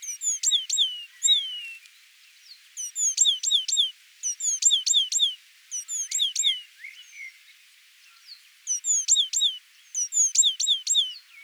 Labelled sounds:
Eurasian Penduline Tit (Remiz pendulinus)
- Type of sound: song